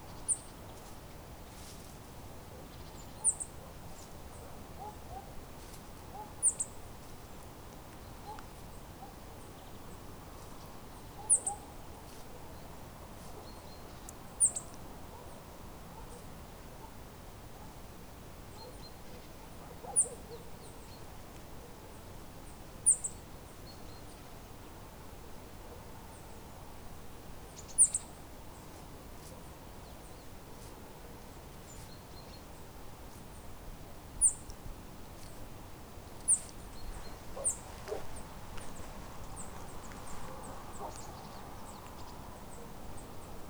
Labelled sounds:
Rock Bunting (Emberiza cia)
- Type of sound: call